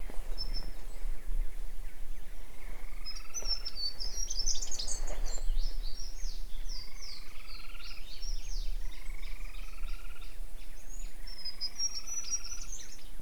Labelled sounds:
Bluish Flowerpiercer (Diglossa caerulescens)
- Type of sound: song
- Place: Finca La Labrandera, Soatá, Boyacá, Colombia
- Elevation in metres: 3000
- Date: 2019-05-04 5:48